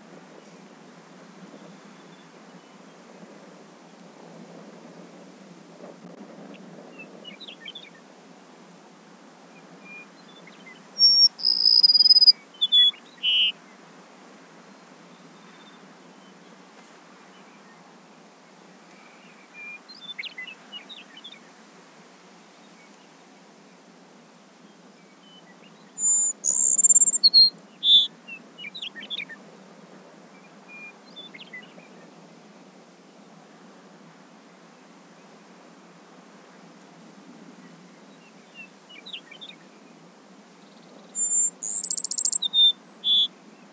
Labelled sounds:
Cassin's Sparrow (Peucaea cassinii)
- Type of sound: song